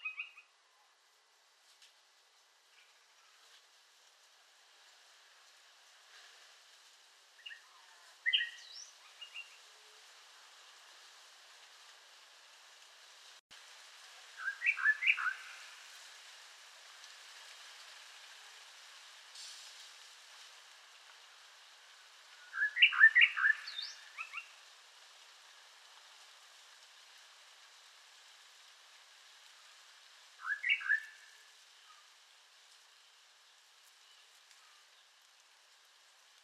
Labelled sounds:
Blue Mockingbird (Melanotis caerulescens)
- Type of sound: song